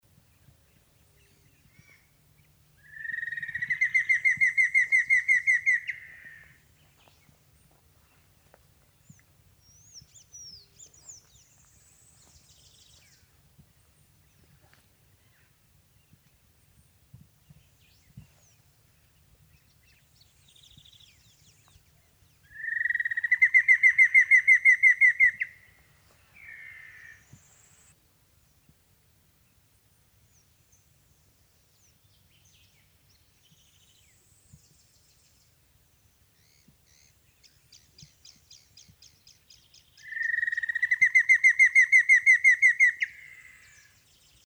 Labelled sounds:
Giant Antshrike (Batara cinerea)
- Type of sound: song
- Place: A 2 km al W de El Monolito, límite del PN Calilegua, Jujuy, Argentina
- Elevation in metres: 1700
- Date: 2016-10-18 14:00